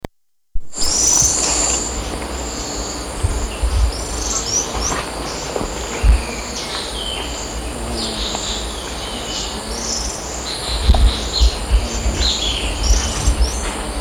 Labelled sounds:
Spectacled Bristle Tyrant (Pogonotriccus orbitalis)
- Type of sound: call, song
- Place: Amazonia Lodge, Alto Madre de Dios, Peru
- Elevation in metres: 650
- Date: 2003-09-08 12:29
- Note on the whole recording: Two parents vocalising whilst feeding a fledged juvenile. Round-tailed Manakins lekking in the background